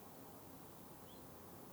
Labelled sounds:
Common Chiffchaff (Phylloscopus collybita)
- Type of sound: call, nocturnal flight call
- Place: Arrondissement Brugge (near Brugge), West-Vlaanderen, Vlaams Gewest, Belgium
- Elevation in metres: 10
- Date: 2024-03-22 01:00